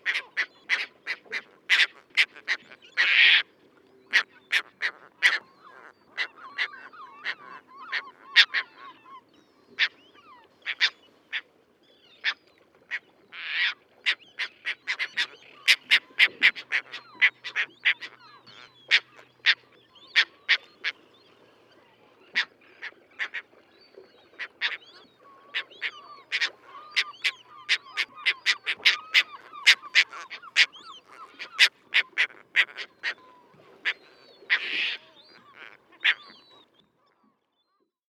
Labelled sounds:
Caspian Tern (Hydroprogne caspia)
- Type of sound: alarm call